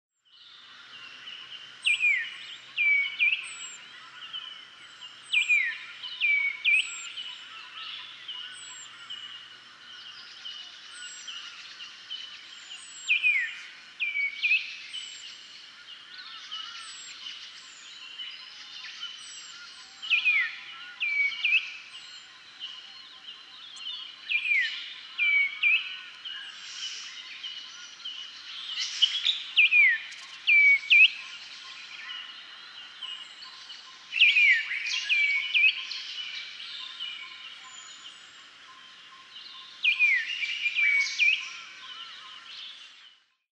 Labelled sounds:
African Emerald Cuckoo (Chrysococcyx cupreus)
- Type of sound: song
- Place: Dlinza Forest Nature Reserve, Kwazulu-Natal, South Africa
- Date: 2014-11-01 09:00